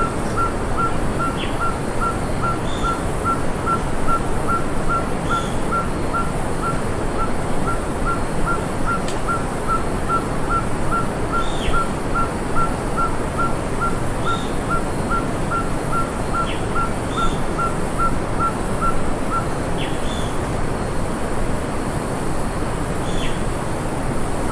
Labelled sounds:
Ferruginous Pygmy Owl (Glaucidium brasilianum)
- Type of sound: song